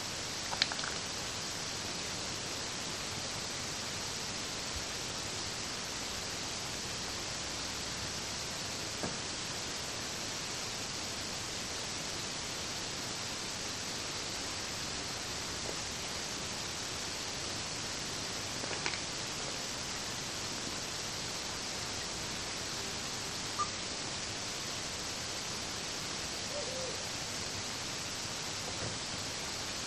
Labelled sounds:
Himalayan Owl (Strix nivicolum)
- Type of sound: call